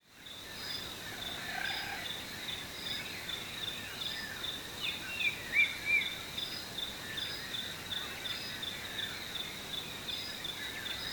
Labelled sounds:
African Broadbill (Smithornis capensis)
- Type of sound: dawn song, song
- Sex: male
- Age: adult
- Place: Kiledo Lodge (formerly), Junction Gate, Chipinge, Manicaland Province, Zimbabwe
- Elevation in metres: 1100
- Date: 1993-01-11 05:30
- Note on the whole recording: A male calling in display flight (0:01,0:21,0:50,1:12,1:26,1:38,1:49,1:59,2:13,2:26,2:41,2:53) in dense forest. Red-capped Robin-Chat Cossypha natalensis mimics Black-crowned Tchagra Tchagra senegalus near beginning of recording. Original analogue recording digitized. Minimal high pass filtering applied; normalized to -15dB